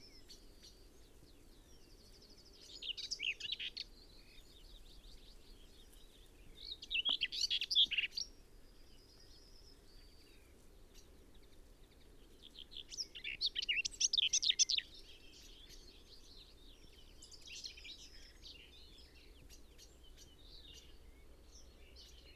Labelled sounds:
Common Whitethroat (Curruca communis)
- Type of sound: song
- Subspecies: communis
- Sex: male
- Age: adult
- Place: Ryedale District, (near West Lutton), North Yorkshire, England, United Kingdom
- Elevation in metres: 90
- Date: 2022-06-05 07:03